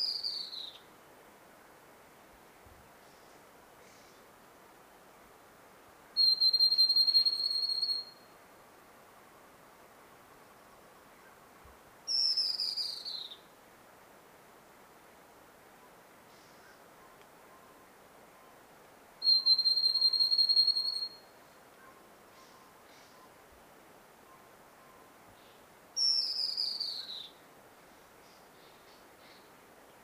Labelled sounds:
Grey-throated Babbler (Stachyris nigriceps)
- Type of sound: song